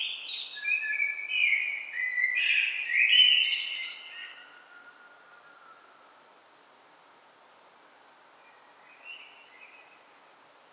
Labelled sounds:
Common Blackbird (Turdus merula)
- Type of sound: song